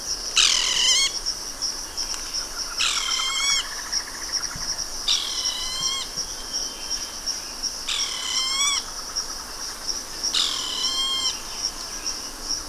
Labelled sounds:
Boat-billed Flycatcher (Megarynchus pitangua)
- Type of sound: song
- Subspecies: mexicanus
- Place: Chemuyil predio el venado Tulum, Quintana Roo, Mexico
- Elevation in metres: 10
- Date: 2018-06-29 08:30